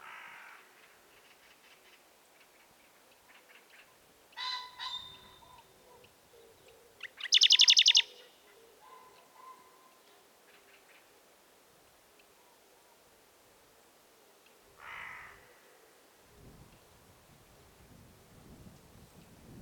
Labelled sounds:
Radde's Warbler (Phylloscopus schwarzi)
- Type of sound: song